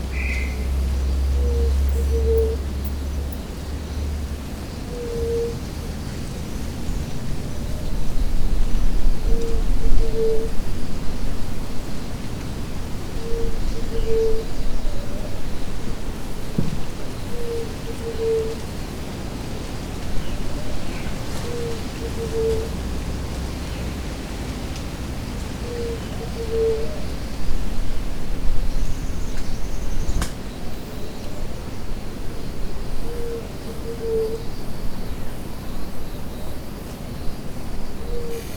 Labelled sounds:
Yungas Dove (Leptotila megalura)
- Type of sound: song